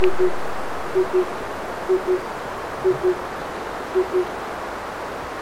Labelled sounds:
Oriental Cuckoo (Cuculus optatus)
- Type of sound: song
- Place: Batshireet, Khentii, Mongolia
- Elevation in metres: 1100
- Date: 2016-06-08 21:00